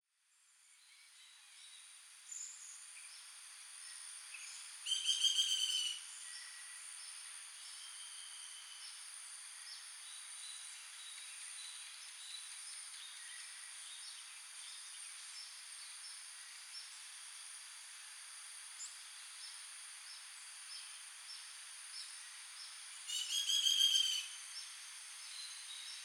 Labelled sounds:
Rufous Woodpecker (Micropternus brachyurus)
- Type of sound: call
- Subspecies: badius
- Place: Bukit Batok (near Singapore), Singapore
- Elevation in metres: 20
- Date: 2022-07-03 06:30